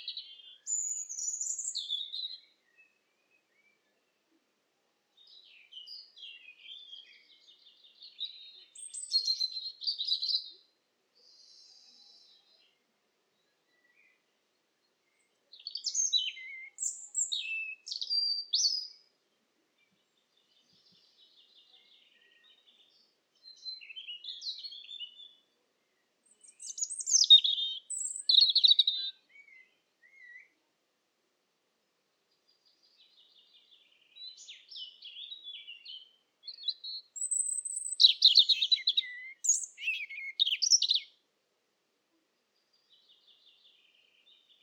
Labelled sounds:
European Robin (Erithacus rubecula)
- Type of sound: song